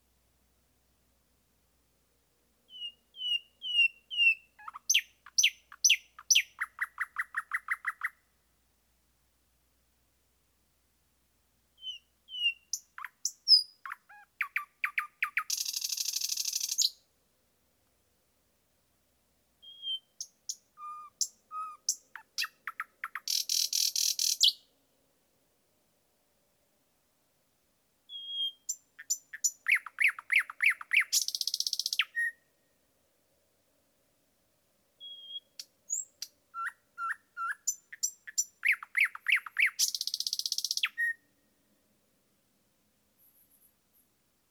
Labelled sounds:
Thrush Nightingale (Luscinia luscinia)
- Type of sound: song